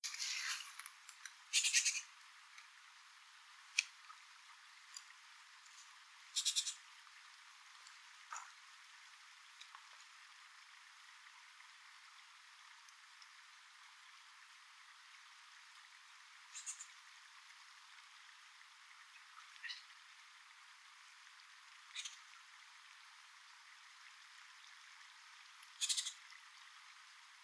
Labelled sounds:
Spotted Wren (Campylorhynchus gularis)
- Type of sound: call
- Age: adult
- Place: Rancho Santa Barbara, Sonora, Mexico
- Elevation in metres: 1300
- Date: 2019-12-19 14:00
- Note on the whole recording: Individuo parte de un grupo familiar, cerca de una valla de rocas, vegetación de pino-encino